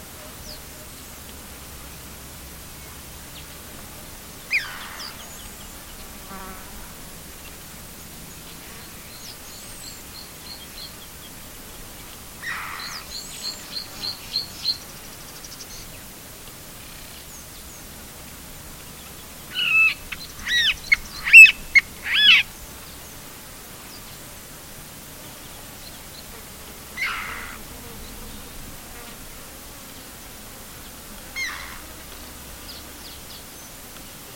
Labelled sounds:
Ground Woodpecker (Geocolaptes olivaceus)
- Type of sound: alarm call, call
- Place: Central Karoo DC, Central Karoo DC, Western Cape, South Africa
- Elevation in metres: 1200
- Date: 2015-10-16 08:00
- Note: Two types of calls in this recording. First is the alarm call of the Ground Woodpecker, followed 3/4 of the way through by the territorial call. The bird was perched on a branch of a shrub in Acacia scrubland. I suspect they may have had a nest nearby. The mate was in the vacinity